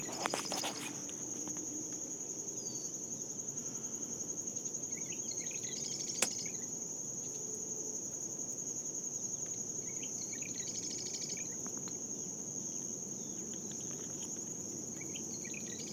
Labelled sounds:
Marsh Wren (Cistothorus palustris)
- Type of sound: song
- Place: Spanish River, Mobile, Mobile County, Alabama, United States
- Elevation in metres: 0
- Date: 2015-07-02 07:00
- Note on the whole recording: Breeding individual; no nest was found at this location but birds were present here all spring/summer. Located on the western side of Spanish River, west of Bay Grass, on Blakeley Island. Habitat dominated by Phragmites australis (Common Reed). Same individual as in XC279640 Recorded using iPhone 5s and RODE REC app